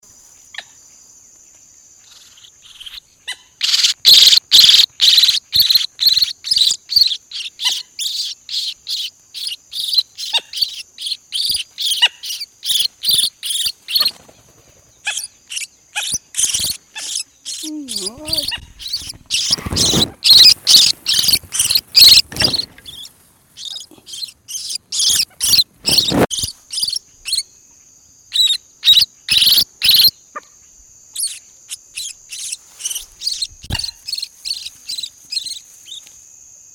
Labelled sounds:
Common Gallinule (Gallinula galeata)
- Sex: female
- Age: juvenile
- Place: Agronomia UFGO - Rio Meia Ponte/Córrego Samambaia., Brazil
- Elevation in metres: 800
- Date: 2017-12-23 17:00
- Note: Ave alimentando seus filhotes na borda do córrego Samambaia, Campus UFGo Veterinária